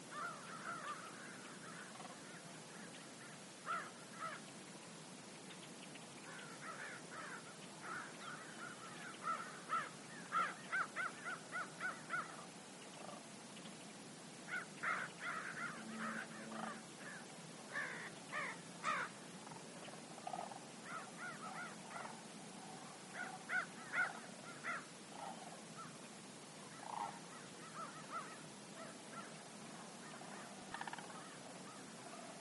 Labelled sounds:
Sandhill Crane (Antigone canadensis)
- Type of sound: call